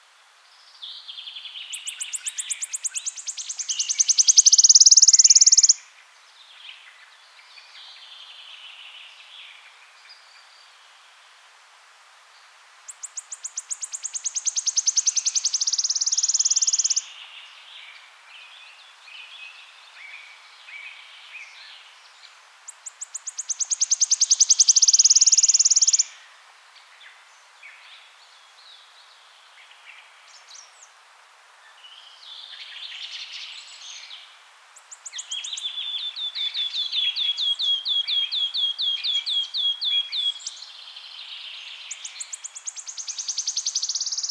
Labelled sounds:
Wood Warbler (Phylloscopus sibilatrix)
- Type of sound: song
- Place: Jurzec Wloscianski, Poland
- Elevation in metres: 170
- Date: 2012-05-26 10:35